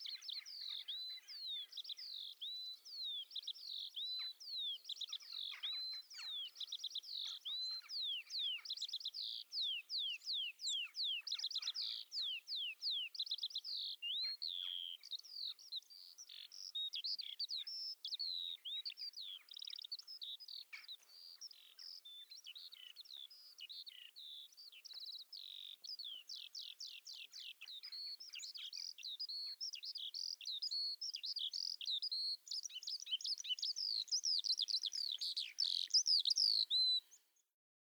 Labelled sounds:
Eurasian Skylark (Alauda arvensis)
- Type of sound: song